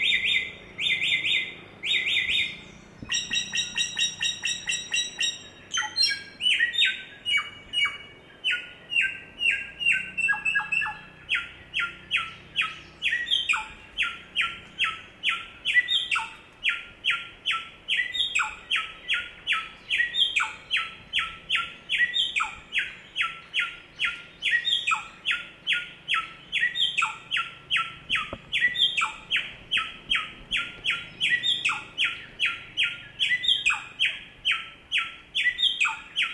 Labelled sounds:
Bare-throated Whistler (Pachycephala nudigula)
- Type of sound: song